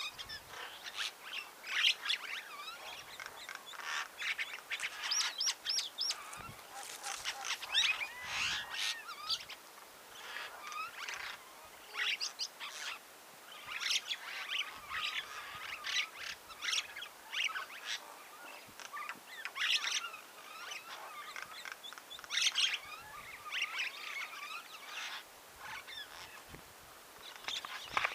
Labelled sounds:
Common Myna (Acridotheres tristis)